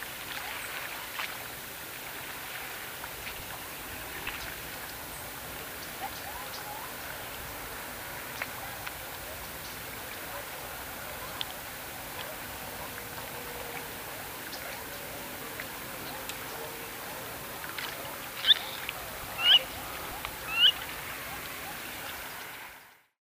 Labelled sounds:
Black-necked Grebe (Podiceps nigricollis)
- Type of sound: call